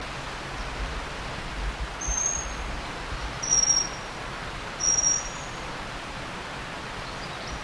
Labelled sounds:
Pygmy Cupwing (Pnoepyga pusilla)
- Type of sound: song
- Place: Timor Barat, Gunung Mutis, Indonesia
- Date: 1999-04-23
- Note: Previously published on AVoCet as AV5511. Certainty: 100%. ID determined by: not specifically indicated; recordist normally sees birds recorded and indicates if any question; seen shortly afterwards, and song distinctive. GPS: GoogleEarth. 3-note call of Pygmy Wren-babbler. Birds on Timor in this area usually give a four-note call, very occasionally 5 notes